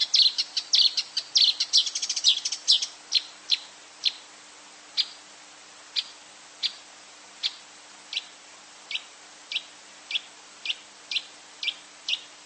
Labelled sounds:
Marsh Warbler (Acrocephalus palustris)
- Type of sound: song